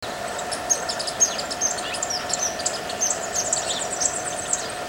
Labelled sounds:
White-crested Tyrannulet (Serpophaga subcristata)
- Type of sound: song
- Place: Estância Santa Maria - Jaguarão, Rio Grande do Sul, Brazil
- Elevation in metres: 25
- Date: 2006-04-22 07:51